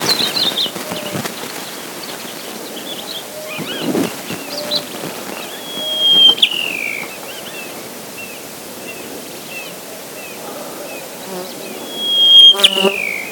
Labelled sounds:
African Rock Pipit (Anthus crenatus)
- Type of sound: song
- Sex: male
- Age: adult
- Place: Hagesdam ARP territory, Bloemfontein, Free State, South Africa
- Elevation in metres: 1400
- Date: 2014-10-18 08:30
- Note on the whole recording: Arp 158